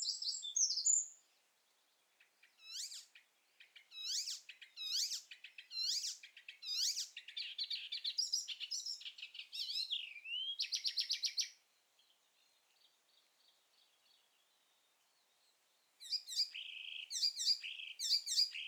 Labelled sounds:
Icterine Warbler (Hippolais icterina)
- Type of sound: song